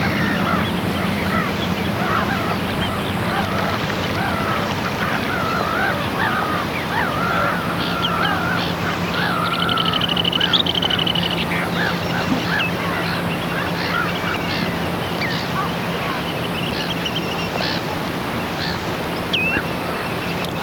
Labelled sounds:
Long-billed Dowitcher (Limnodromus scolopaceus)
- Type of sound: call
- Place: Philipsdam, Bruinisse, Schouwen-Duiveland, Zeeland, Netherlands
- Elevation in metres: 0
- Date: 1994-05-07